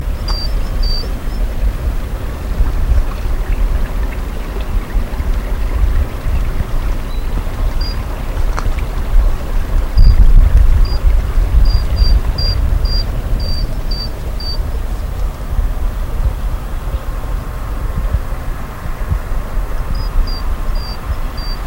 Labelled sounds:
Western Alpine Mannikin (Lonchura montana)
- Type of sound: call
- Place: Grasberg, Freeport, Snow Mts, Papua, Indonesia
- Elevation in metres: 4500
- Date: 1997-02-04 09:34